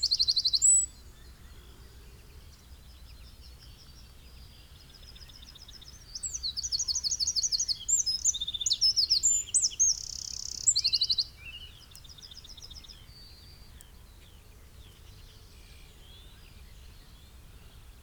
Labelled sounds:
Eurasian Wren (Troglodytes troglodytes)
- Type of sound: song